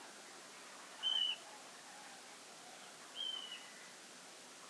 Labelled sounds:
European Golden Plover (Pluvialis apricaria)
- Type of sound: call, flight call, nocturnal flight call
- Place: Knott End-on-Sea, Fylde, Lancashire, England, United Kingdom
- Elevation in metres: 0
- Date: 2015-10-12